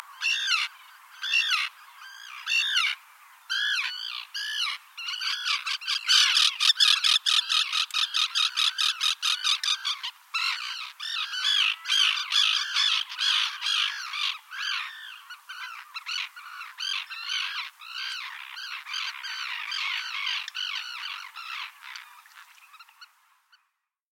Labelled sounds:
Common Tern (Sterna hirundo)
- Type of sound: call, flight call
- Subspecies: hirundo
- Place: Chablais de Cudrefin, Switzerland
- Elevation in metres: 420
- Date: 2014-06-03 13:00